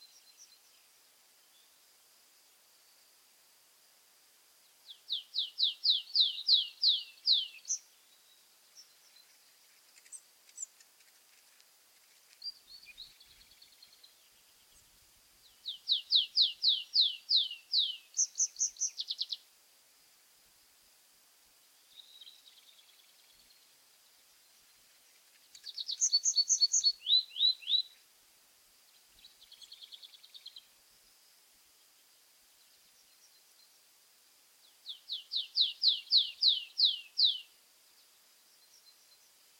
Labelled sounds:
Semicollared Flycatcher (Ficedula semitorquata)
- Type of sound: song